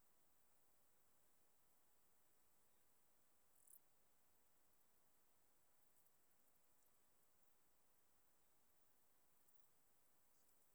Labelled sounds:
Stal's Saddle Bush-cricket (Lluciapomaresius stalii)
- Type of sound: calling song
- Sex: male
- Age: adult
- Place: (Castilla y León: Avila) Cerro de la Fenda ca. 3 km S of Mengamuñoz 15 july 2019 loc 2, Spain
- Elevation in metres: 1520
- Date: 2019-07-15 14:12